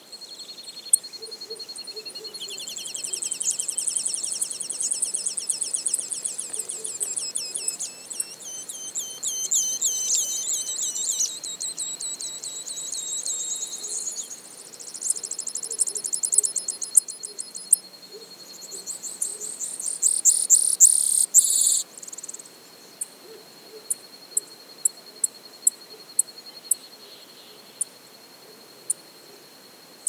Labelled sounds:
Grassland Yellow Finch (Sicalis luteola)
- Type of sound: call, song
- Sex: male
- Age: adult
- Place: Campo Mourão, Paraná, Brazil
- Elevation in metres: 650
- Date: 2022-10-11 09:00